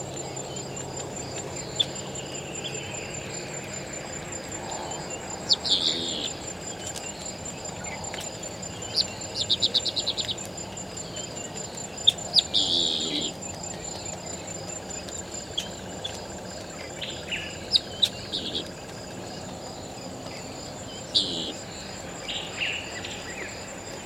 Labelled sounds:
Cut-throat Finch (Amadina fasciata)
- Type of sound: call